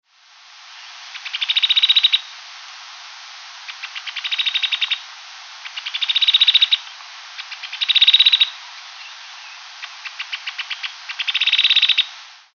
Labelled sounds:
Crested Hornero (Furnarius cristatus)
- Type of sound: song
- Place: Laguna Ganso, Hayes, Paraguay
- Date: 2002-09-25